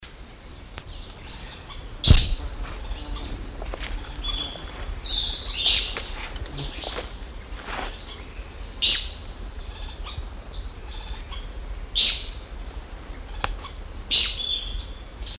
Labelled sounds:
Pale-browed Treehunter (Cichlocolaptes leucophrus)
- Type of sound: call
- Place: Ubatuba, SP. Folha Seca, Brazil
- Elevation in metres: 30
- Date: 1997-09-20 11:59